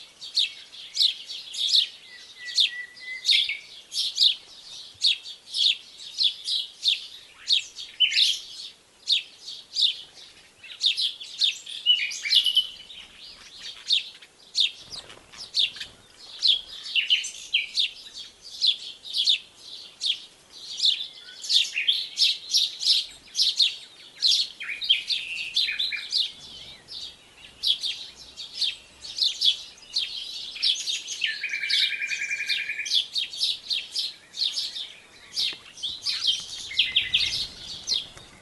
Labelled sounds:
House Sparrow (Passer domesticus)